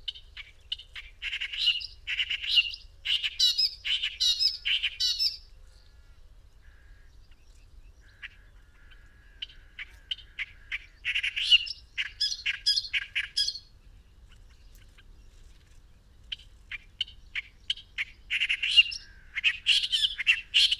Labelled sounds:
Clamorous Reed Warbler (Acrocephalus stentoreus)
- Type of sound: song